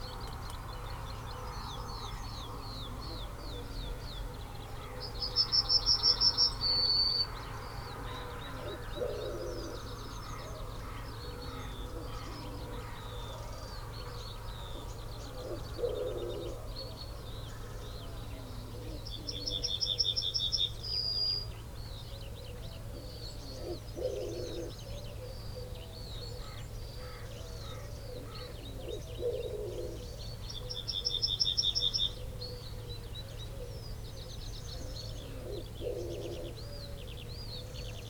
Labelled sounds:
Common Wood Pigeon (Columba palumbus)